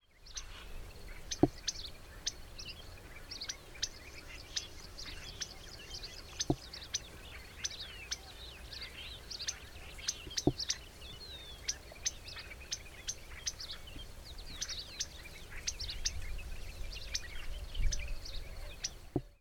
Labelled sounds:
Savi's Warbler (Locustella luscinioides)
- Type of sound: call
- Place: Al Maha / Saih as Siderah road, Abu Dhabi, United Arab Emirates
- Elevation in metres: 50
- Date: 2021-03-05 07:30
- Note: Calls of migrant, responding to playback in dense bushes alongside pivot field; second bird on other side of track. Location in main pivot fields to south of mapped location